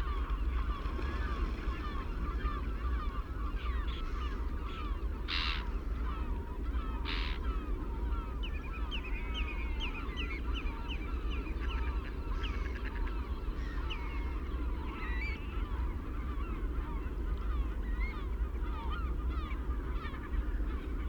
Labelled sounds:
Black-headed Gull (Chroicocephalus ridibundus)